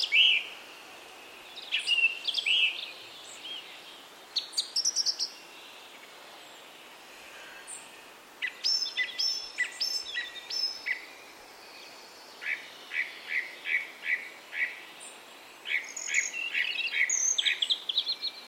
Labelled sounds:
Song Thrush (Turdus philomelos)
- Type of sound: song